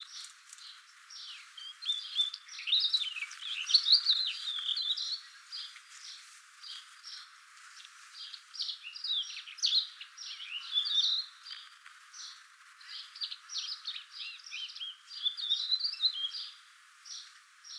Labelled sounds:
Crested Lark (Galerida cristata)
- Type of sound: song
- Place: 's-Hertogenbosch, 's-Hertogenbosch, Noord-Brabant, Netherlands
- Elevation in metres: 0
- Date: 2014-03-16 11:18